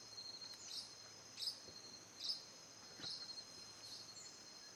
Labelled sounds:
Cobalt-rumped Parrotlet (Forpus xanthopterygius)
- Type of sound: flight call
- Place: Fazenda São Miguel, Itajá, Goiás, Brazil
- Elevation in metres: 550
- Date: 2024-01-20 6:23